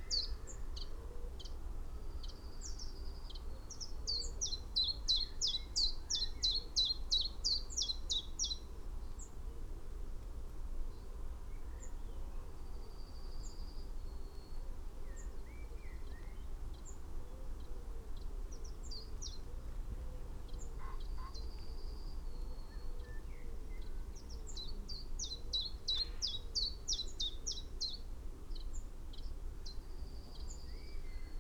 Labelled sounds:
Common Chiffchaff (Phylloscopus collybita)